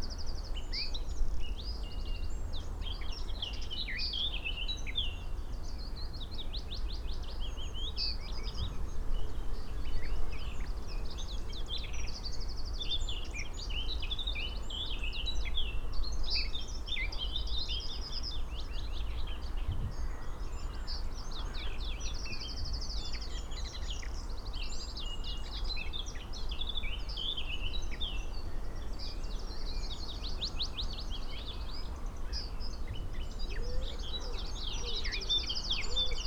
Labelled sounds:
Eurasian Blackcap (Sylvia atricapilla)
- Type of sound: song